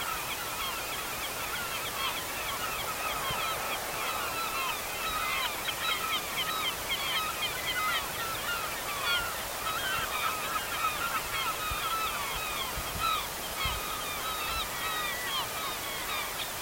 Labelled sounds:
American Herring Gull (Larus smithsonianus)
- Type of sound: call